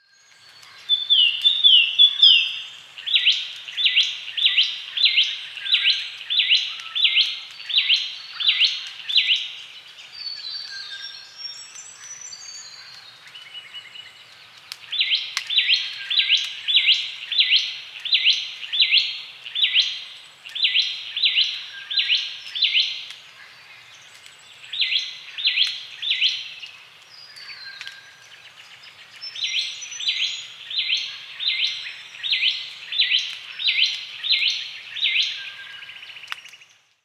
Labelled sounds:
Leaden Flycatcher (Myiagra rubecula)
- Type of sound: song
- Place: Barcoongere State Forest, New South Wales, Australia
- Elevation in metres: 60
- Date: 2015-10-17 08:30